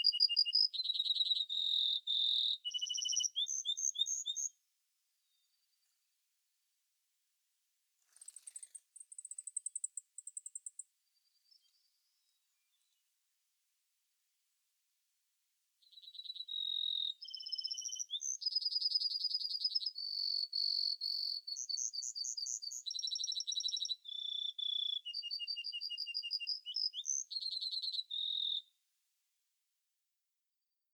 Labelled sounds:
Brewer's Sparrow (Spizella breweri)
- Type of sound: song